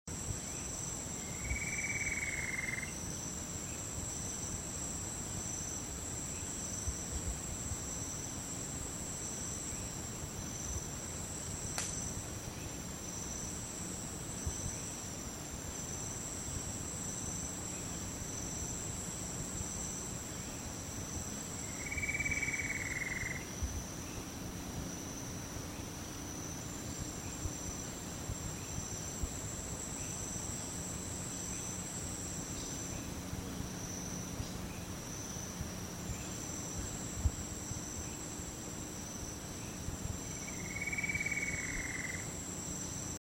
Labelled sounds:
Spot-backed Antwren (Herpsilochmus dorsimaculatus)
- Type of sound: song
- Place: San Carlos del Rio Negro, Amazonas, Venezuela
- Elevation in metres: 119
- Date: 1985-09-11